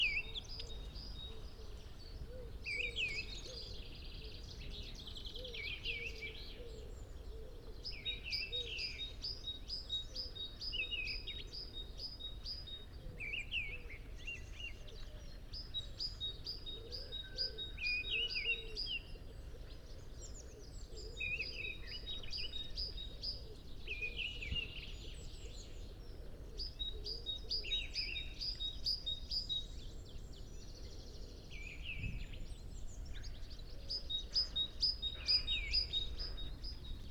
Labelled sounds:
Mistle Thrush (Turdus viscivorus)
- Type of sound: song
- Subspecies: viscivorus
- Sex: male
- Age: adult
- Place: Ryedale District, (near Helperthorpe), North Yorkshire, England, United Kingdom
- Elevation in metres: 90
- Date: 2021-03-15 08:43
- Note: Mistle thrush song ... dpa 4060s in parabolic to MixPre3 ... not edited ... background noise